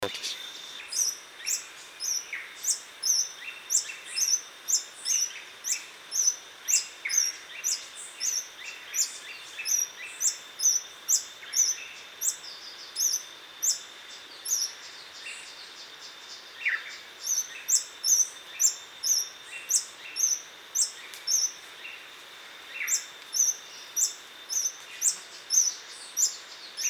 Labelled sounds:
Scale-throated Hermit (Phaethornis eurynome)
- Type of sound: song
- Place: Intervales State Park. Carmo road, Brazil
- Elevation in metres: 900
- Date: 2004-04-05 10:43
- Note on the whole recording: humid forest - perched in understory, 1.5 m above ground